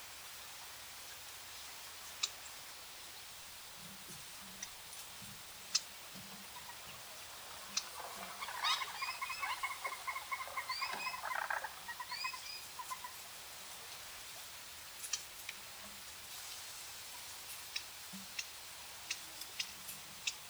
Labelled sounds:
Moustached Warbler (Acrocephalus melanopogon)
- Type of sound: call